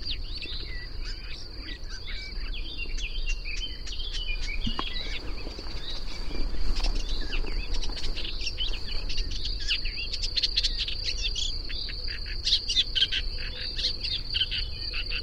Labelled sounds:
Red-backed Shrike (Lanius collurio)
- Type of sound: song